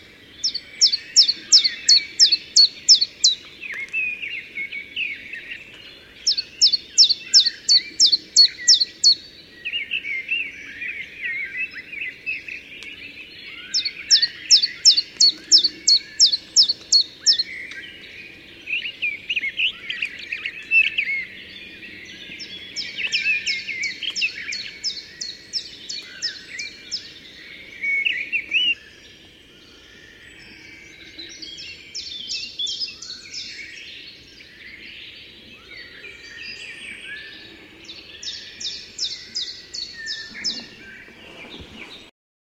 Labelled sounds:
Common Chiffchaff (Phylloscopus collybita)
- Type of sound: drumming